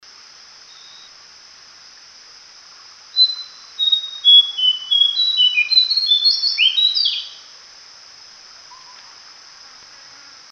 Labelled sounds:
Lesser Shortwing (Brachypteryx leucophris)
- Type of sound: song
- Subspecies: leucophris
- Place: Mt Ijen access road, Kabupaten Banyuwangi, Jawa Timur, Indonesia
- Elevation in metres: 1800
- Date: 2019-02-18 10:59